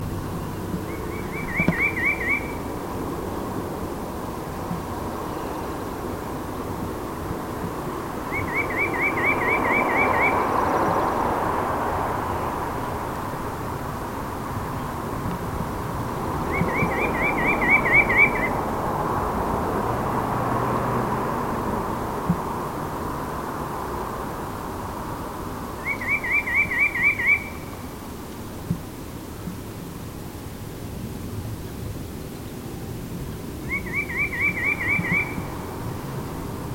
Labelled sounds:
White-breasted Nuthatch (Sitta carolinensis)
- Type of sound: song
- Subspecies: aculeata
- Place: Charlton Flat, Angeles National Forest, Los Angeles County, California, United States
- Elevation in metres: 1600
- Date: 2017-05-19 18:28
- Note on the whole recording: Recorded at a range of several tens of meters in an open forest at the edge of montane chaparral. This area partially burned in 2009. The "tooey" songs are distinct to this subspecies. Tree species: canyon live oak, mountain mahogany, incense cedar, ponderosa pine, Coulter pine, bigcone Douglas-fir, and Mexican elderberry. Equipment: Sony PCM-M10, Sennheiser ME62, and a Telinga 22 inch parabola. Edits to the file: trimmed at the ends and normalized to -3 dB. Passing cars, a plane, and bugs hitting the dish are also audible